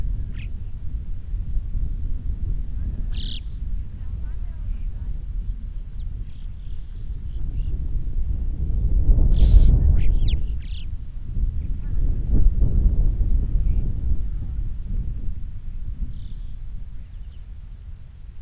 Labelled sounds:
Alpine Chough (Pyrrhocorax graculus)
- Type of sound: call
- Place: Nago-Torbole, Autonomous Province of Trento, Trentino-South Tyrol, Italy
- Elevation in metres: 2100
- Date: 2023-08-26 13:20